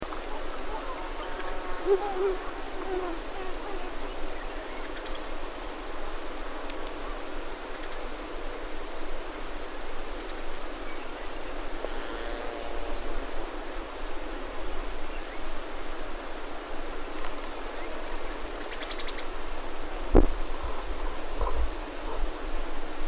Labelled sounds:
Grasshopper Sparrow (Ammodramus savannarum)
- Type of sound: song
- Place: Chaplin Lake, SK, Canada
- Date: 2013-05-26 14:18